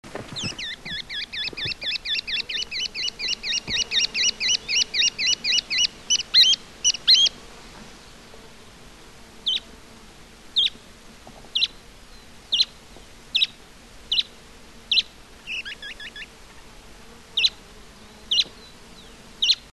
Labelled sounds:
Sooty-fronted Spinetail (Synallaxis frontalis)
- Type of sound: call, song
- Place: Chuquisaca: Cerro Palmarcito, Bolivia
- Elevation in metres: 2300
- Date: 1995-03-14
- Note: Ref.: NK CVIIA 38-109